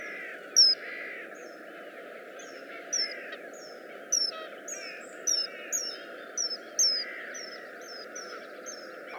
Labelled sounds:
Common Kingfisher (Alcedo atthis)
- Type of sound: call, flight call
- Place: Harelbeke, West Flanders, Flanders, Belgium
- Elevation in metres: 10
- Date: 2015-03-17 07:06
- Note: couple calling each other in flight